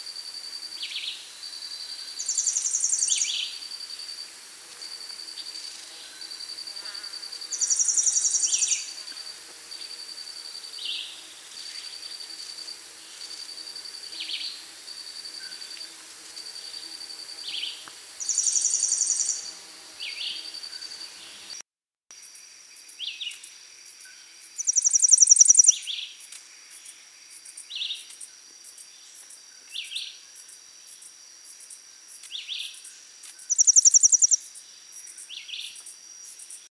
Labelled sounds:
Temminck's Seedeater (Sporophila falcirostris)
- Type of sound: song